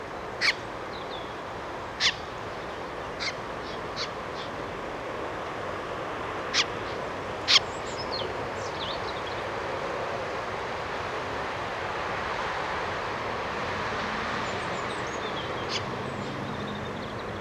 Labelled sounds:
Common Snipe (Gallinago gallinago)
- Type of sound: flight call
- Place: Gif-sur-Yvette, Essonne, Île-de-France, France
- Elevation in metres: 70
- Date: 2020-02-23 19:00